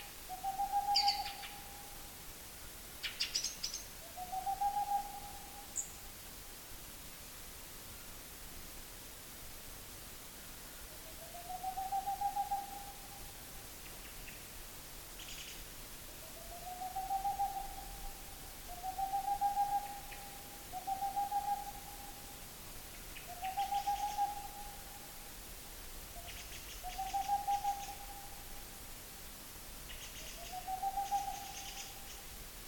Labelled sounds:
Boreal Owl (Aegolius funereus)
- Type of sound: song